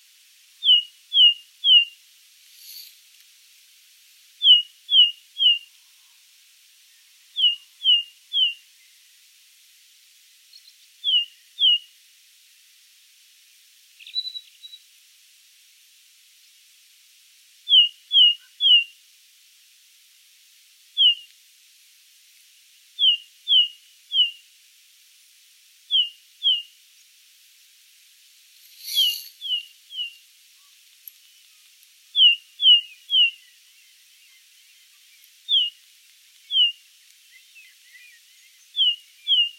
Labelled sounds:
Ring Ouzel (Turdus torquatus)
- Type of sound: song